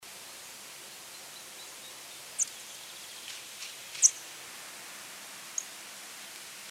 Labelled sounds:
Plumbeous Sierra Finch (Geospizopsis unicolor)
- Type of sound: call
- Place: Bombeo, Cochabamba, Bolivia
- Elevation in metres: 3800
- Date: 2021-02-24 17:10
- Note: DCB 830-3